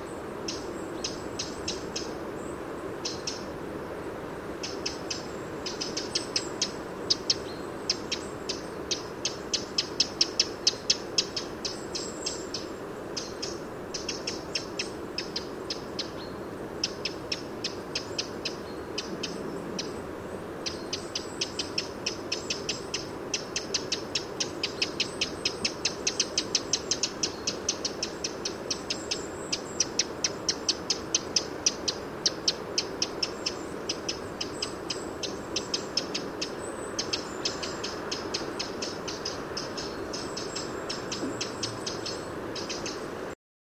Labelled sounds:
Eurasian Wren (Troglodytes troglodytes)
- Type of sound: alarm call